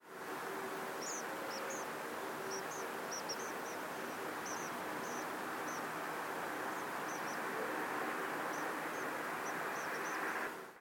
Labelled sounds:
Tree Pipit (Anthus trivialis)
- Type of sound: flight call
- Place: Hôtel du Musée, Arles, Provence-Alpes-Côte d'Azur, France
- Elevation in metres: 10
- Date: 2019-09-15 07:30
- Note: End of a NFC session, several birds flying together